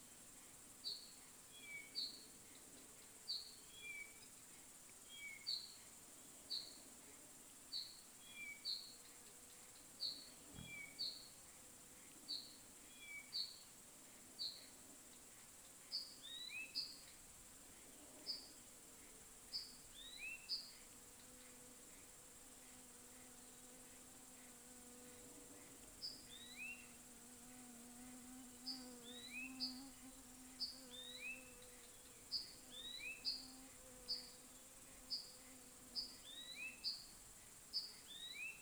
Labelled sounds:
Blyth's Reed Warbler (Acrocephalus dumetorum)
- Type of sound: song